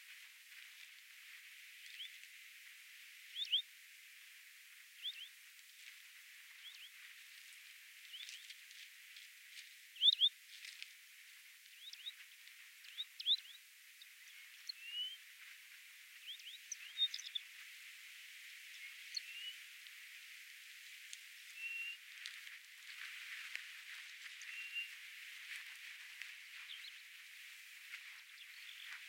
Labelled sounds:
Dunn's Lark (Eremalauda dunni)
- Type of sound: alarm call, song
- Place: KM205 Aousserd Road, Western Sahara, Morocco
- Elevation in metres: 300
- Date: 2015-02-01 09:00
- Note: filtered and noise removed due to strong winds